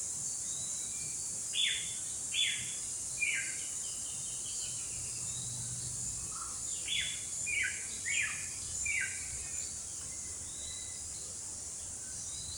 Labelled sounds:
Scarlet-rumped Cacique (Cacicus microrhynchus)
- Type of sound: song